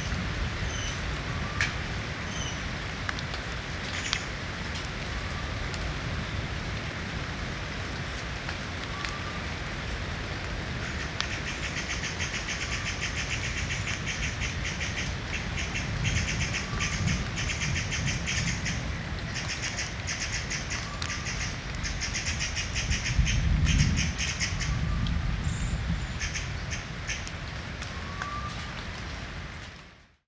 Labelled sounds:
Rufous Sibia (Heterophasia capistrata)
- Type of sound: call